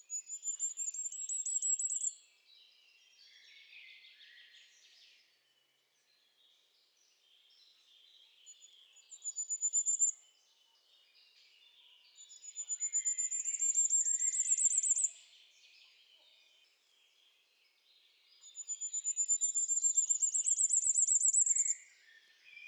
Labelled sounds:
Common Firecrest (Regulus ignicapilla)
- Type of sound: song